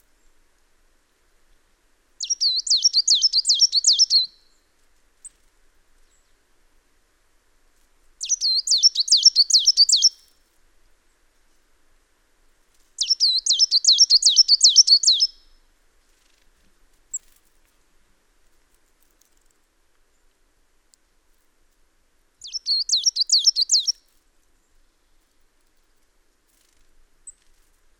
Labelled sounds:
Coal Tit (Periparus ater)
- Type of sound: song